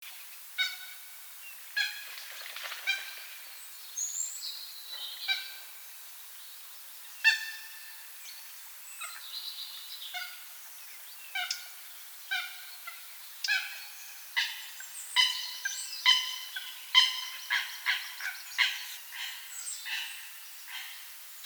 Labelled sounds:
Eurasian Coot (Fulica atra)
- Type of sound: call
- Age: adult
- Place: Landsberg am Lech (near Thaining), Oberbayern, Bayern, Germany
- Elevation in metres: 650
- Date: 2021-09-10 9:18
- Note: in the breeding area with ad. and juv. Coots . Cut from a longer recording